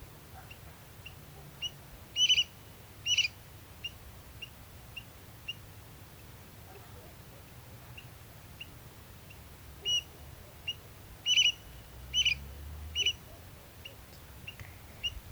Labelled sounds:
Eurasian Stone-curlew (Burhinus oedicnemus)